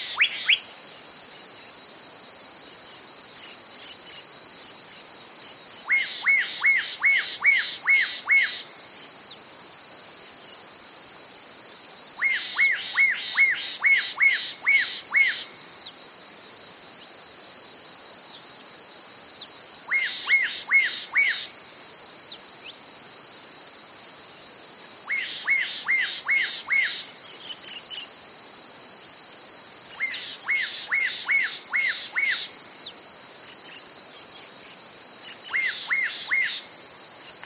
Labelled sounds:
Black-capped Donacobius (Donacobius atricapilla)